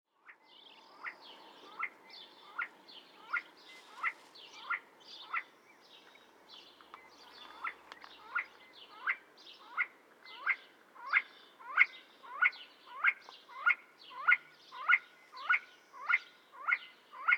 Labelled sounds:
See-see Partridge (Ammoperdix griseogularis)
- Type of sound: song
- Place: Geno protekted area, Iran
- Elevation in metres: 950
- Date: 2017-04-09 09:39